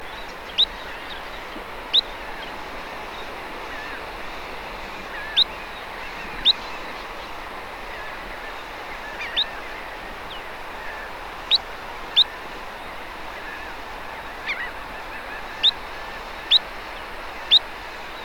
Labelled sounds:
Wilson's Plover (Charadrius wilsonia)
- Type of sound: call
- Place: Bolivar Flats, TX, United States
- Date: 1999-04-08 07:00
- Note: ID certainty 100%. (Archiv. tape 74 side A track 47 seq. A)